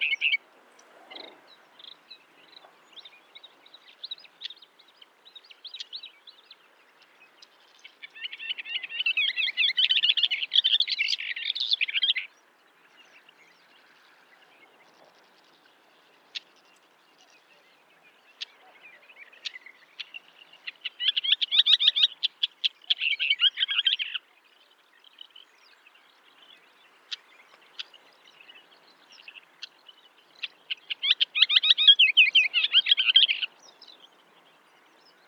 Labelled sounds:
Booted Warbler (Iduna caligata)
- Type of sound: song